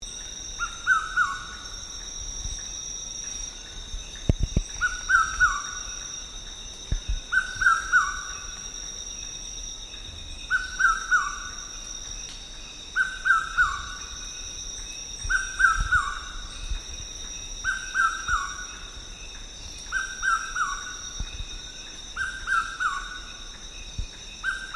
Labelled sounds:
Red-chested Cuckoo (Cuculus solitarius)
- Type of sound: song
- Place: American University of Central Africa (AUCA), Equatorial Guinea
- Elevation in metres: 650
- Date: 2016-01-12 10:00
- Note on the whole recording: Spontaneously singing in lowland primary forest. eBird checklist